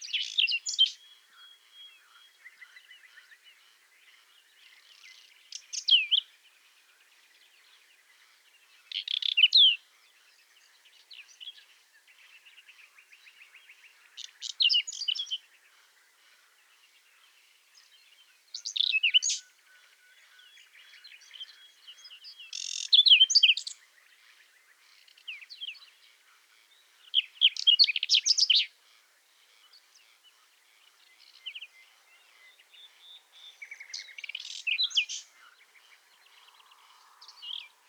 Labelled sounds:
Whinchat (Saxicola rubetra)
- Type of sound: song